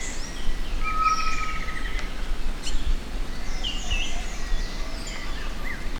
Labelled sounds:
Solitary Tinamou (Tinamus solitarius)
- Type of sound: song
- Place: Bandeira, Minas Gerais, Brazil
- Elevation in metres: 400
- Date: 2016-09-30 07:00